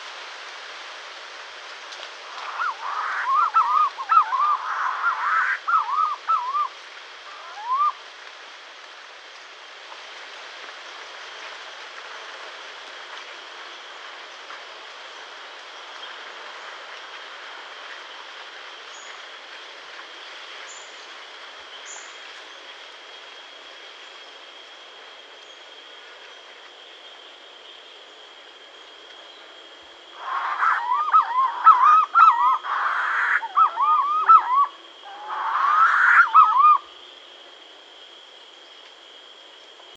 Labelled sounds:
Purple-throated Fruitcrow (Querula purpurata)
- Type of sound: call